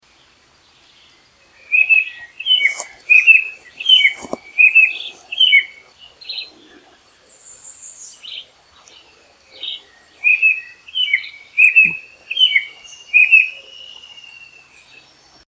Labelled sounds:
Red-crowned Ant Tanager (Habia rubica)
- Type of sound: song
- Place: Gália, São Paulo, Brazil
- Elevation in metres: 700
- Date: 2014-11-12 07:00